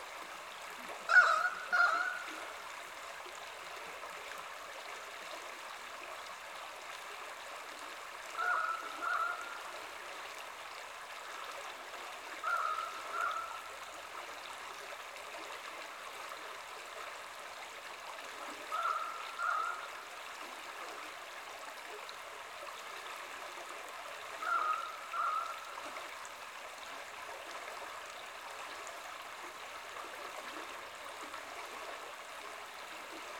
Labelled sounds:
Pied Currawong (Strepera graculina)
- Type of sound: call